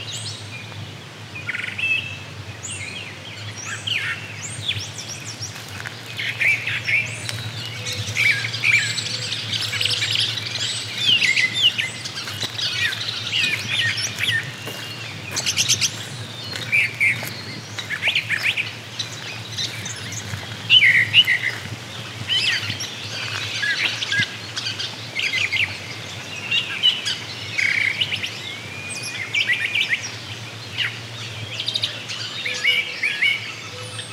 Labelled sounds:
Brown Thrasher (Toxostoma rufum)
- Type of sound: song